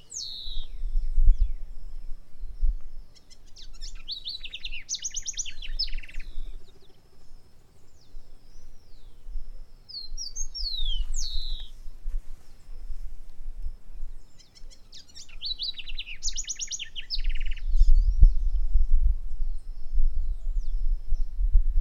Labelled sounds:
House Wren (Troglodytes aedon)
- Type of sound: song